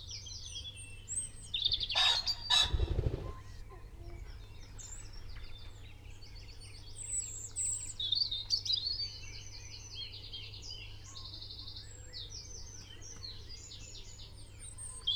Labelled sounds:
European Robin (Erithacus rubecula)
- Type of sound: song